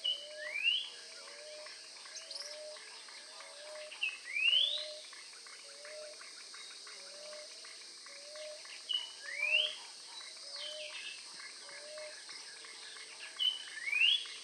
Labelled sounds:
Common Ground Dove (Columbina passerina)
- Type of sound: song